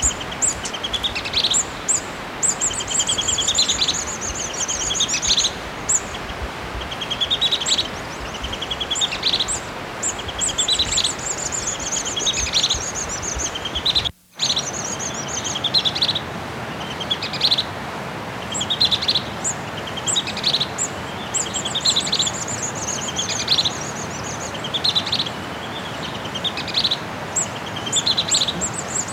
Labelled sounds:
Mouse-colored Tyrannulet (Phaeomyias murina)
- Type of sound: dawn song